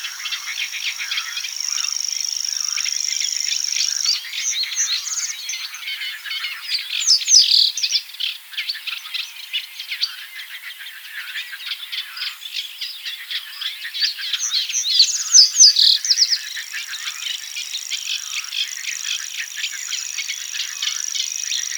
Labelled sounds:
Common Grasshopper Warbler (Locustella naevia)